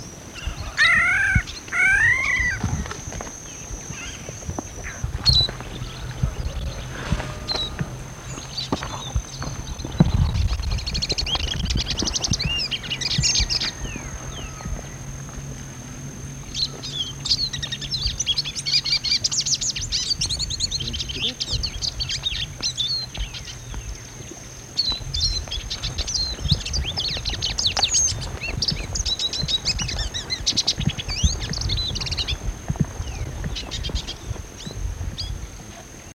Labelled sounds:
Saffron Siskin (Spinus siemiradzkii)